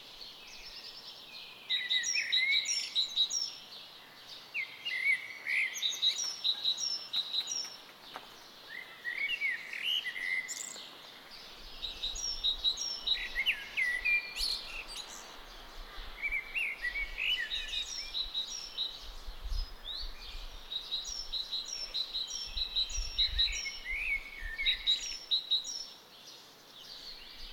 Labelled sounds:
Common Blackbird (Turdus merula)
- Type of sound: song